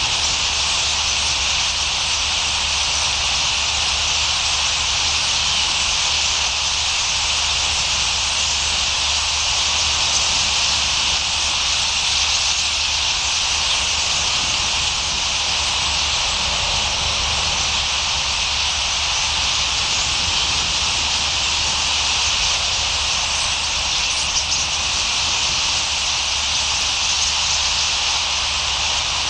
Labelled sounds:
Common Starling (Sturnus vulgaris)
- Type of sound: call